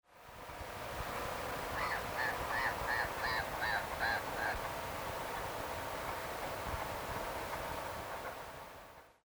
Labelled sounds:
Burrowing Parrot (Cyanoliseus patagonus)
- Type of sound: call
- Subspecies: andinus
- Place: La Viña (5 km al Sur), Salta, Argentina
- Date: 1992-11-09